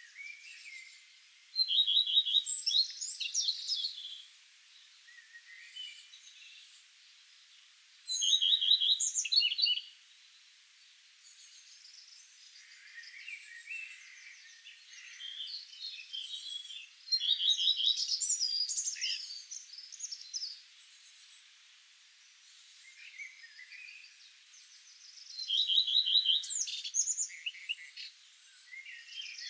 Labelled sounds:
Common Redstart (Phoenicurus phoenicurus)
- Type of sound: song